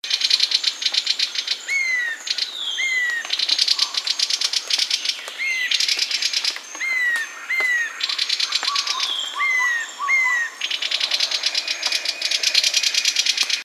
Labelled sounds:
Short-tailed Babbler (Pellorneum malaccense)
- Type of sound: call
- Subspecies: malaccense
- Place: Way Kambas NP, Lampung, Sumatra, Indonesia
- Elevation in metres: 50
- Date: 2009-07-10
- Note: 2 birds feeding together